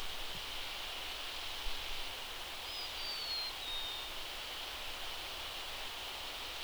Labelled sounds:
Buff-breasted Mountain Tanager (Dubusia taeniata)
- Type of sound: song
- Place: Papallacta pass, Pichincha, Ecuador
- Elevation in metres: 3500
- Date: 2023-11-20 08:57